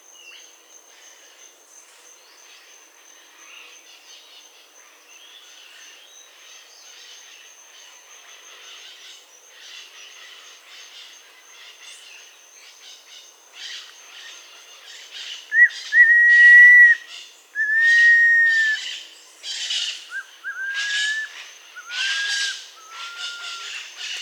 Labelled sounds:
Western Striolated Puffbird (Nystalus obamai)
- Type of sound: song